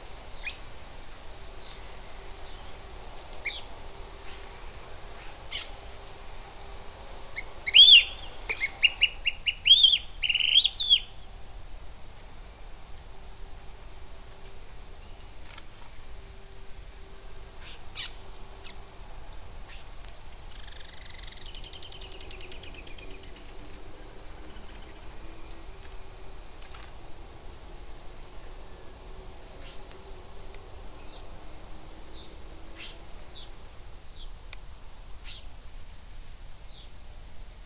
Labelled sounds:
Pileated Flycatcher (Xenotriccus mexicanus)
- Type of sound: song